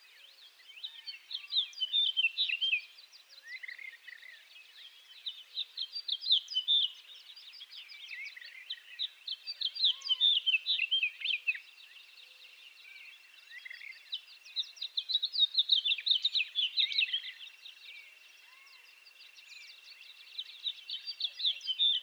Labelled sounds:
House Finch (Haemorhous mexicanus)